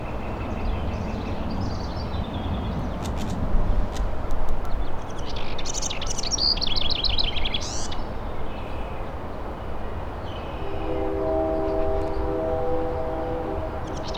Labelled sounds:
House Wren (Troglodytes aedon)
- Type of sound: song
- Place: Poudre Trail - Riverbend Ponds, Fort Collins, Larimer Cty., Colorado, United States
- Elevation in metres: 1495
- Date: 2012-04-25 08:30
- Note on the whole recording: this is a continuation of file XC103334. Some distant train noise. Wren songs contain more whiny, upslurred notes in this segment than the previous 2. Bird was involved in agonistic interaction with Black-capped Chickadee toward the very end of recording